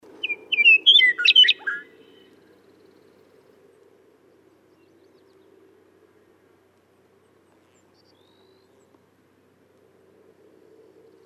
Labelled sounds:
Western Meadowlark (Sturnella neglecta)
- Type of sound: song
- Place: CottonwoodMeadow, Elko County, Nevada, United States
- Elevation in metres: 1800
- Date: 2019-06-12 09:21